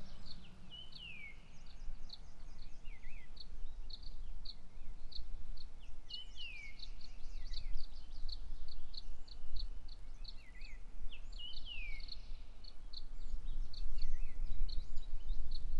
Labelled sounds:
Buff-throated Warbler (Phylloscopus subaffinis)
- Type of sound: call